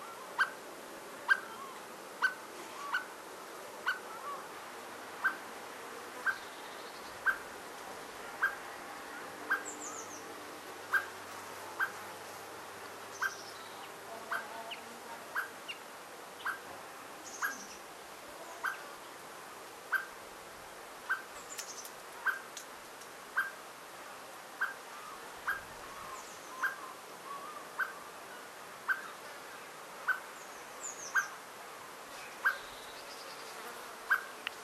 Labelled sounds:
Common Blackbird (Turdus merula)
- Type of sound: alarm call